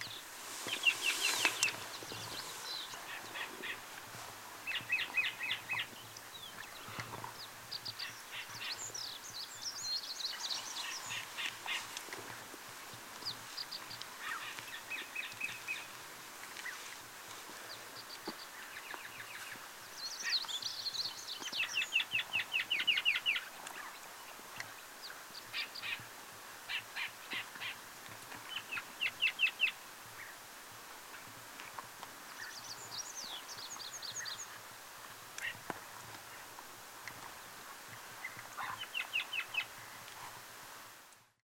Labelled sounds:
Red-fronted Rosefinch (Carpodacus puniceus)